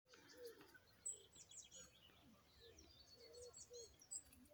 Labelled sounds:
Eurasian Blue Tit (Cyanistes caeruleus)
- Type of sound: call
- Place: Arrondissement de Chartres (near Champhol), Eure-et-Loir, Centre-Val de Loire, France
- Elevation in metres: 130
- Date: 2021-04-22 20:15
- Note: Individu se trouvant à la cime des arbres, probablement à la recherche de nourriture